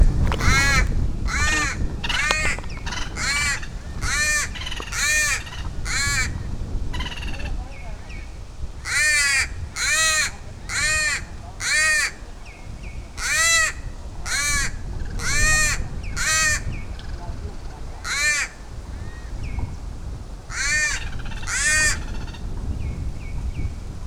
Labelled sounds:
Cuban Palm Crow (Corvus minutus)
- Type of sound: call
- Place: Rancho La Belén, Najasa, Camagüey, Cuba
- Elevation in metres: 130
- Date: 2018-02-28 17:10